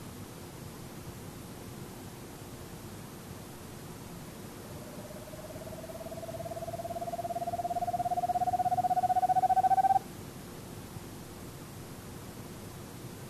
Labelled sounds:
Undulated Antpitta (Grallaria squamigera)
- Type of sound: song